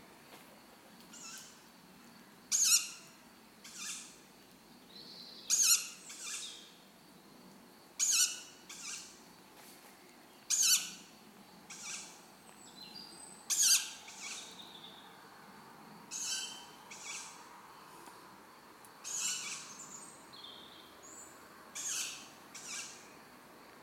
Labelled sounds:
Tawny Owl (Strix aluco)
- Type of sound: begging call
- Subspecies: aluco
- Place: Baden-Württemberg (near Aichtal), Stuttgart, Baden-Württemberg, Germany
- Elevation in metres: 360
- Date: 2017-05-22 21:30
- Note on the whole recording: Processing: low noise reduction and normalization Habitat: Woodland along a small stream Behaviour: in the fading light of dawn 4 juveniles sitting in the trees and calling, sometimes they took short flights